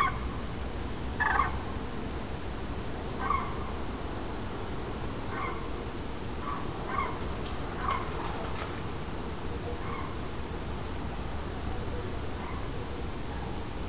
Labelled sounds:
Common Crane (Grus grus)
- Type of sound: nocturnal flight call